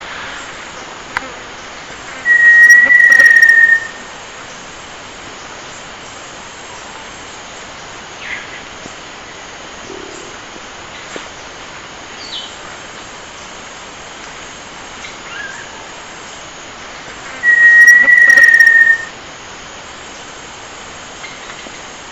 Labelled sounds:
Little Tinamou (Crypturellus soui)
- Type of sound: call
- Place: Puerto Ayacucho, Raudal Atures, Rio Orinoco, Amazonas, Venezuela
- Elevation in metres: 40
- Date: 2011-03-24 08:30